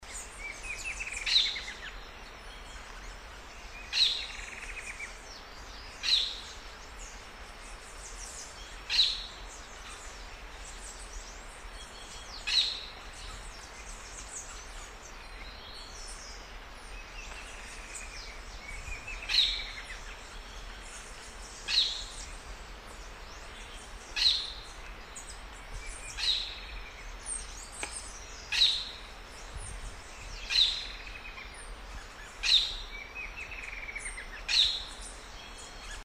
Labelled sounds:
Plain Parakeet (Brotogeris tirica)
- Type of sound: call
- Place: Tijuca National Park - RJ, Brazil
- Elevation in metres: 600
- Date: 2009-04-26 8:30